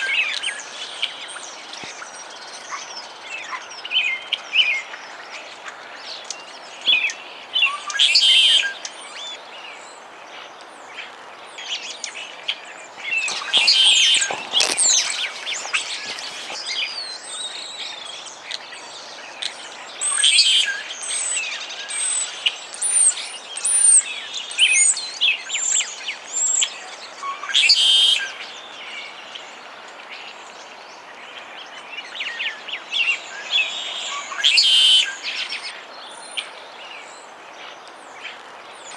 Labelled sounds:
Red-winged Blackbird (Agelaius phoeniceus)
- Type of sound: call